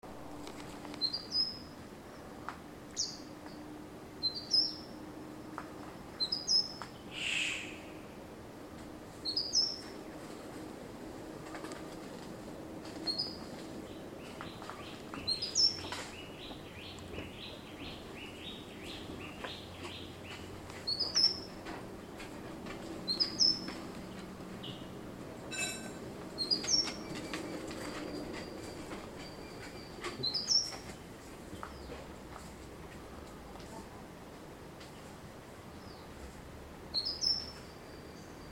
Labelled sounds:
Mistletoebird (Dicaeum hirundinaceum)
- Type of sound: call
- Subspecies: hirundinaceum
- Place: Innisfail, Queensland, Australia
- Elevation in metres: 10
- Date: 2014-07-16 10:00
- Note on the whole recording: The usual contact call, vocal since early this morning, sat high up as always